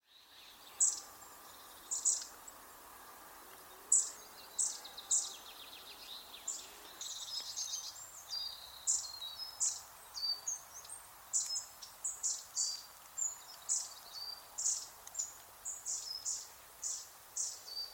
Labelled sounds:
Long-tailed Tit (Aegithalos caudatus)
- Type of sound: flight call
- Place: Pinhal da Gelfa (near Vila Praia de Âncora), Caminha, Viana do Castelo, Portugal
- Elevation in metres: 10
- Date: 2021-04-09 09:55